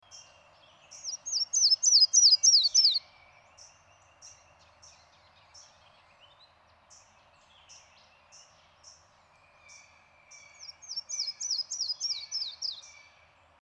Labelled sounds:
Yellow-throated Warbler (Setophaga dominica)
- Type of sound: song
- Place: Holly Springs, Marshall County, Mississippi, United States
- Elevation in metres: 120
- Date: 2016-04-01 08:30